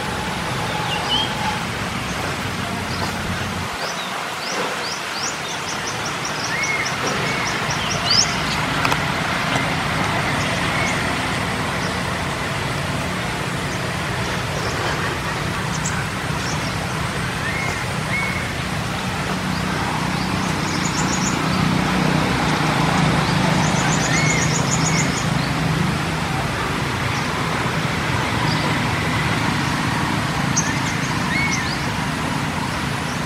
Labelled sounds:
Crested Serpent Eagle (Spilornis cheela)
- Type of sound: flight call